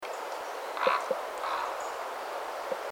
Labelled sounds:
Northern Raven (Corvus corax)
- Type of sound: call
- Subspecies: sinuatus
- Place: Reserva de la Chara Pinta (Tufted Jay Preserve), Sinaloa, Mexico
- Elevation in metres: 2200
- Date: 2015-04-12 10:12